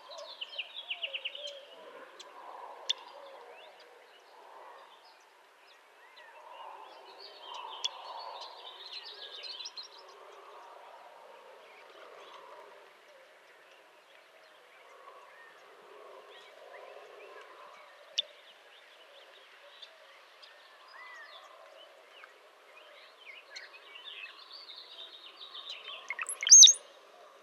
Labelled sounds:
Brown-headed Cowbird (Molothrus ater)